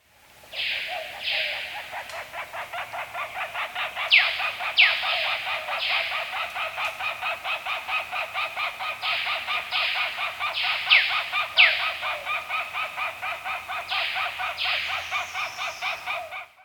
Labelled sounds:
Channel-billed Cuckoo (Scythrops novaehollandiae)
- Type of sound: call
- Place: Dharug National Park (near Gunderman), New South Wales, Australia
- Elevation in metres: 220
- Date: 2013-12-14 06:00
- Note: Piping call